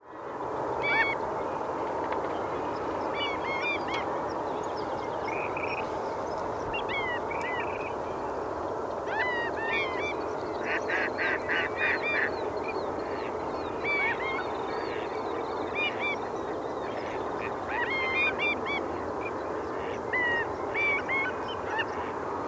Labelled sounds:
Willet (Tringa semipalmata)
- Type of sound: song
- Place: Union Reservoir, Weld County, Colorado, United States
- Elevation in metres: 1500
- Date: 2017-05-03 20:25
- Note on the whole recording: Nine Willets were actively feeding and calling from the shoreline about 70 yards away